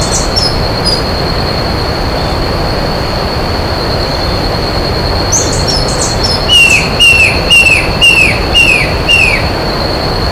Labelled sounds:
Blue-lored Antbird (Percnostola immaculata)